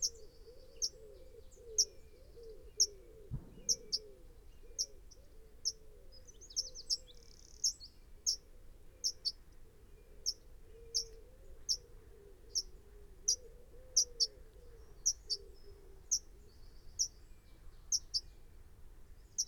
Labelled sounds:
Yellowhammer (Emberiza citrinella)
- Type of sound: call